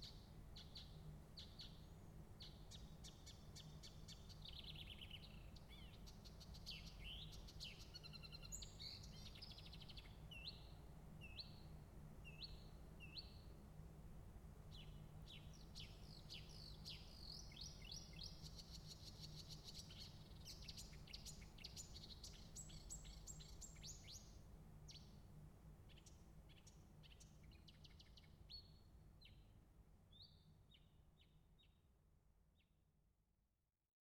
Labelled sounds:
Marsh Warbler (Acrocephalus palustris)
- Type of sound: song